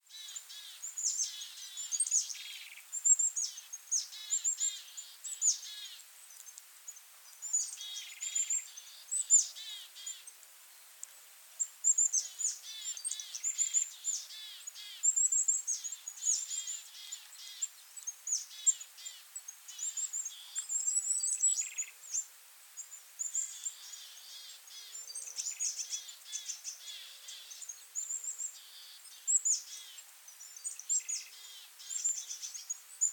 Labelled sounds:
Willow Tit (Poecile montanus)
- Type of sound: call
- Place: Verrayes, Valle d'Aosta, Valle d'Aosta, Italy
- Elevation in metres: 1800
- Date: 2021-02-27 10:19
- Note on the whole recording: different birds chasing each other